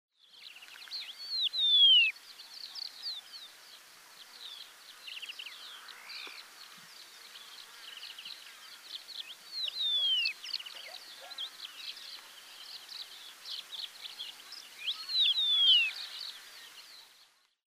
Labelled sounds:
Agulhas Long-billed Lark (Certhilauda brevirostris)